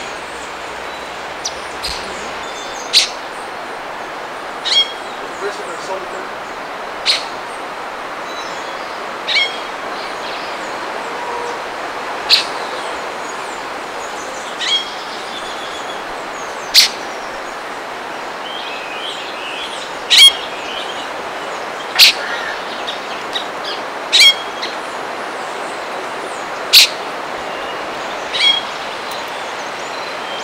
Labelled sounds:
Black-headed Saltator (Saltator atriceps)
- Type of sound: song